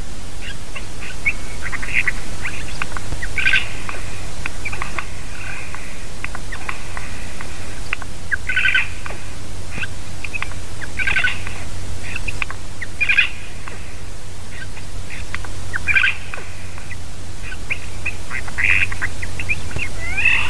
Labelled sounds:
Eurasian Jay (Garrulus glandarius)
- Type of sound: song